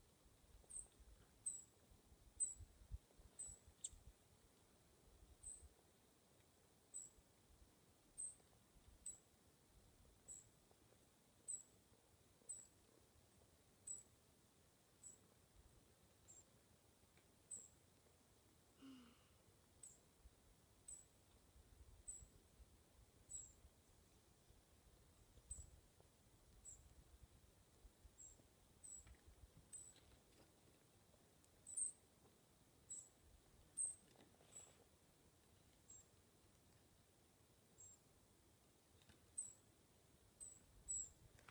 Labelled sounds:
Pacific Wren (Troglodytes pacificus)
- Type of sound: begging call
- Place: Naches, Yakima County, Washington, United States
- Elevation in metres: 1600
- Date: 2014-08-08 14:55
- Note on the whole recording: Three immature Pacific Wrens begging for food. Attended to by two adults. Recorded in mature Douglas-fir forest along the Pacific Crest Trail north of Dewey Lake